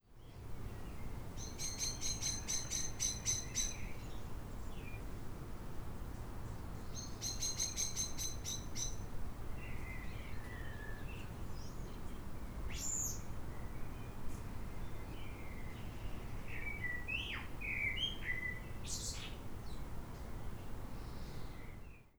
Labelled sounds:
Common Blackbird (Turdus merula)
- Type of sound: call
- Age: adult
- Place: Ireland (near Bangor), Ards And North Down, Northern Ireland, United Kingdom
- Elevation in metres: 40
- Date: 2014-06-01 19:00
- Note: A clip of Blackbird's assertive 'chinking' that is a common accompaniment to a lot of the bird's 'nosy parker' lifestyle and is especially used prior to roost. Two bursts of chinking are followed by the contact call from a juvenile (the high and rising whistle) and, finally, song from a nearby male. The recording was made in a garden where several Blackbirds commonly hung out